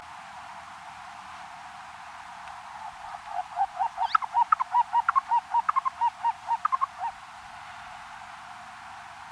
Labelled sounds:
Least Seedsnipe (Thinocorus rumicivorus)